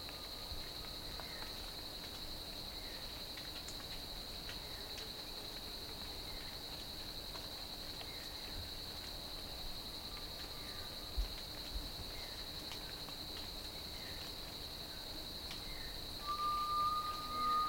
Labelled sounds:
Cinereous Tinamou (Crypturellus cinereus)
- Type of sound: song